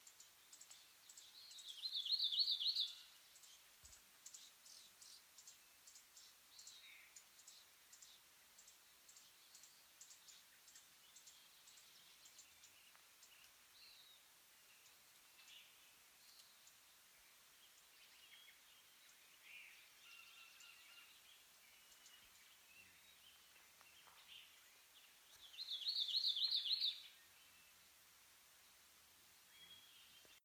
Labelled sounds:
Painted Whitestart (Myioborus pictus)
- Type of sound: song
- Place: San Simon, Cochise County, Arizona, United States
- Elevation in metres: 1600
- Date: 2017-06-18 07:30